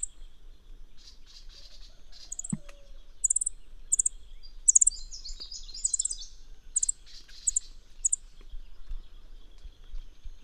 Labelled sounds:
Red Fody (Foudia madagascariensis)